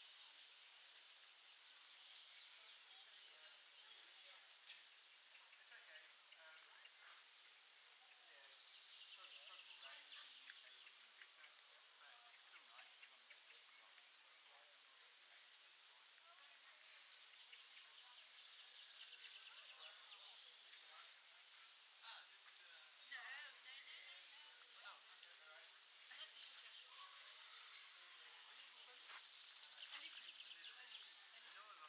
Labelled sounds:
Short-toed Treecreeper (Certhia brachydactyla)
- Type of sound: song